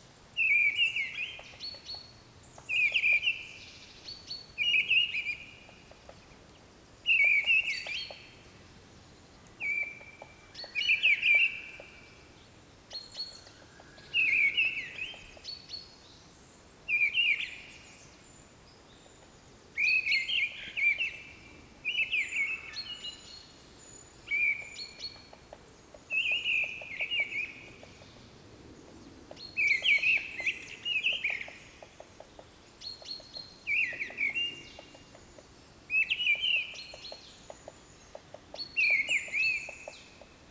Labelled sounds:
Mistle Thrush (Turdus viscivorus)
- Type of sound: song